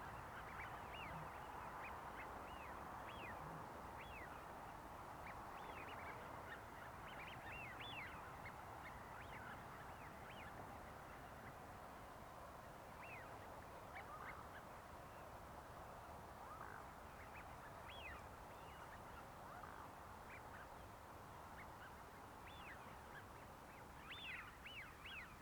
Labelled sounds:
Eurasian Wigeon (Mareca penelope)
- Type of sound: call